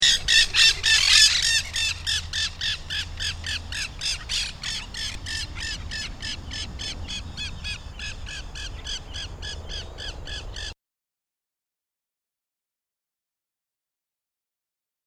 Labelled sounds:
Nanday Parakeet (Aratinga nenday)
- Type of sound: song
- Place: Mx, Distrito Federal, Xochimilco, Mexico
- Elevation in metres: 2300
- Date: 2010-06-22
- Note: feral species